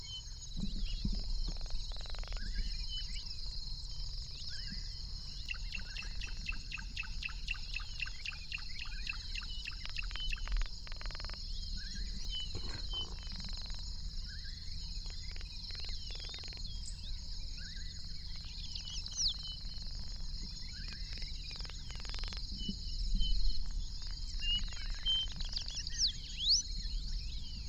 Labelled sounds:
Flappet Lark (Mirafra rufocinnamomea)
- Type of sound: song
- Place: East part of Queen Elizabeth National Park, Uganda
- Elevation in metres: 950
- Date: 2020-03-09 10:00